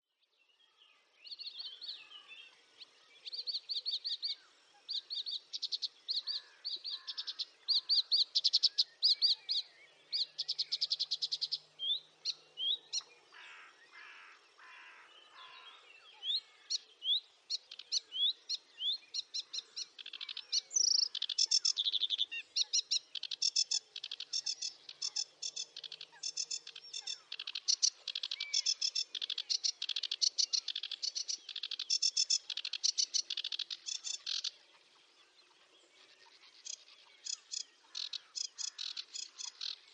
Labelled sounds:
Sedge Warbler (Acrocephalus schoenobaenus)
- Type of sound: song
- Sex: male
- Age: adult
- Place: Saint-Martin-le-Mault, Haute-Vienne, Nouvelle-Aquitaine, France
- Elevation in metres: 220
- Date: 2020-06-28 07:00